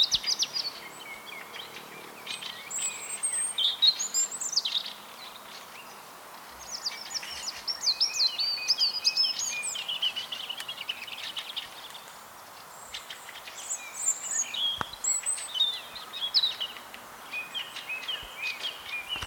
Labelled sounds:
European Robin (Erithacus rubecula)
- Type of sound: song